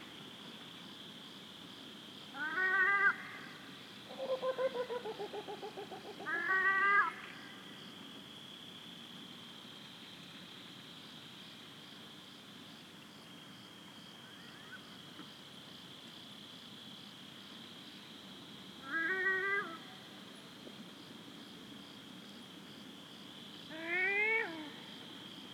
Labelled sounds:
Maned Duck (Chenonetta jubata)
- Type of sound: call